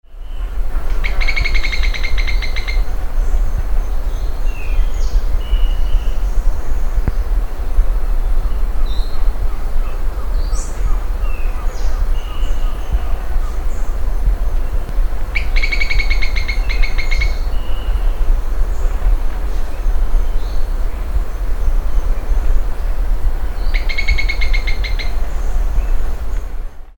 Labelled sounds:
White-eyed Tody-Tyrant (Hemitriccus zosterops)
- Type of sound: call?
- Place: Mishquiyacu, San Martin, Peru
- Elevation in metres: 1050
- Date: 2008-12-14 8:50